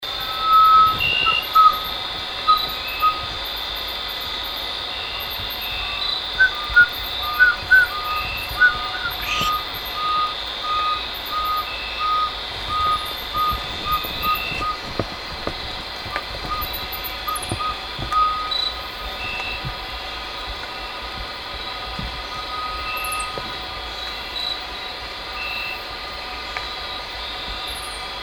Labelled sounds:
Cloud-forest Pygmy Owl (Glaucidium nubicola)
- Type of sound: song
- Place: Parque Natural Tatama, Colombia
- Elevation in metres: 2400
- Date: 2013-03-26 18:30